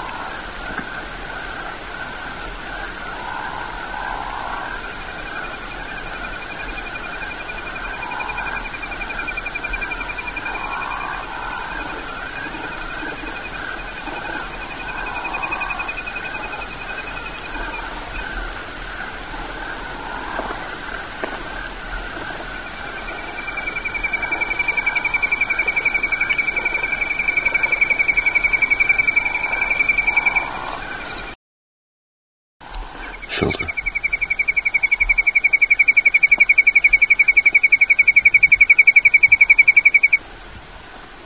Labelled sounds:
Darwin's Nothura (Nothura darwinii)
- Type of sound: song
- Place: Abra del Cóndor, Serranía Huacayoj, Tarija, Bolivia
- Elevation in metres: 2650
- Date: 1994-11-07 6:00
- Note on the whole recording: At least two birds. Consists of two parts. On the flat ridge crest. After much rain during the night